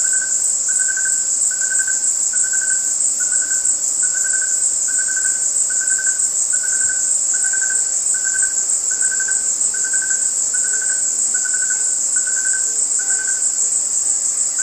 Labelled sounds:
Green Tinkerbird (Pogoniulus simplex)
- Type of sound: song